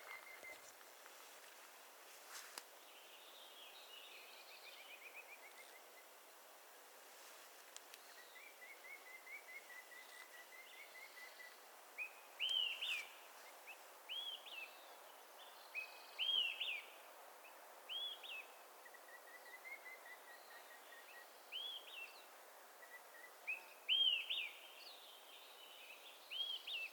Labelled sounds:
Olive-sided Flycatcher (Contopus cooperi)